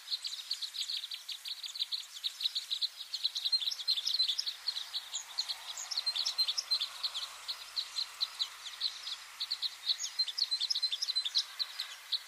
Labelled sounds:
Red Crossbill (Loxia curvirostra)